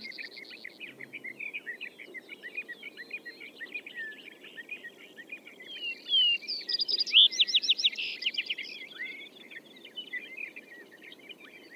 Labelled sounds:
Vesper Sparrow (Pooecetes gramineus)
- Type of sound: song